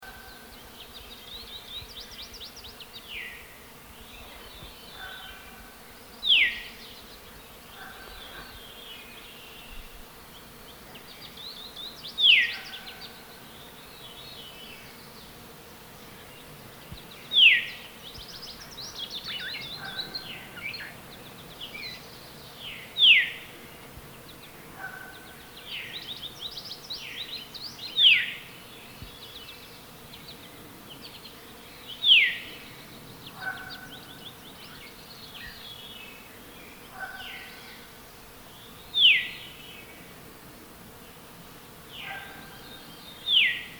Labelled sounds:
Veery (Catharus fuscescens)
- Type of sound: song
- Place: Watts Flats WMA, Town of Harmony (near Ashville), Chautauqua County, New York, United States
- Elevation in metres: 440
- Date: 2016-05-20 09:20